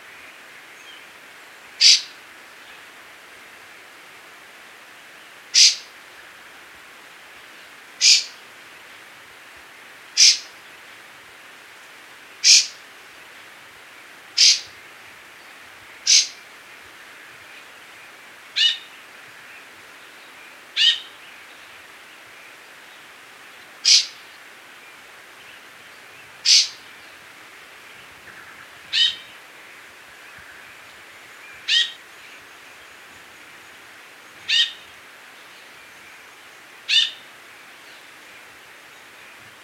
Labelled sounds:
Austral Thrush (Turdus falcklandii)
- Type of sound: call